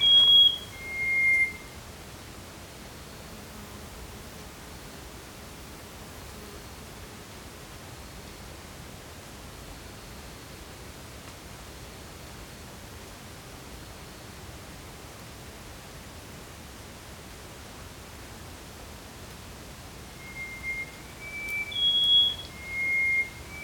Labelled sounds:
Chestnut-breasted Wren (Cyphorhinus thoracicus)
- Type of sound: song